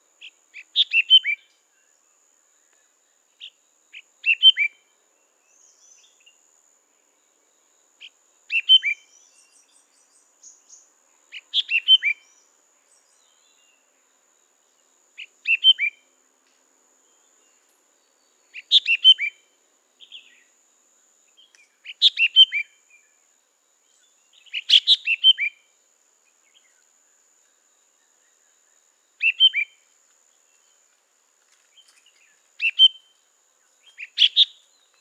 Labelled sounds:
Chestnut Bulbul (Hemixos castanonotus)
- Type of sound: call
- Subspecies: canipennis
- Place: Pak Sha O, Sai Kung District, New Territories, Hong Kong, China
- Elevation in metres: 70
- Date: 2021-03-14 09:00